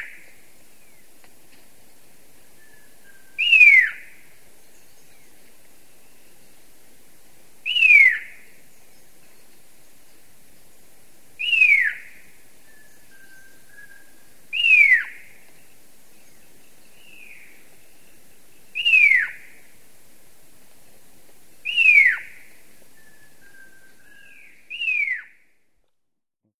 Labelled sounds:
Ocellated Tapaculo (Acropternis orthonyx)
- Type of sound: call